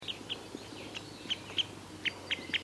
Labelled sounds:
Red Crossbill (Loxia curvirostra)
- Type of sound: call
- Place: Rasos de Peguera, Bergueda, Catalunya, Spain
- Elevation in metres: 1800
- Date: 2011-05-21 13:05